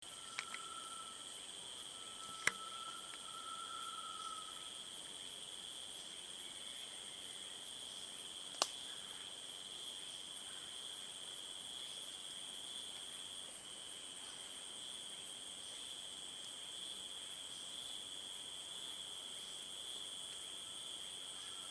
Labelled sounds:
Great Tinamou (Tinamus major)
- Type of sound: song
- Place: Remedios, Antioquia, Colombia
- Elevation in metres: 600
- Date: 2016-03-04 06:30
- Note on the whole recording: One individual on a very large (1000 ha) forest fragment within a cattle farm. Recording distance was aprox 30 meters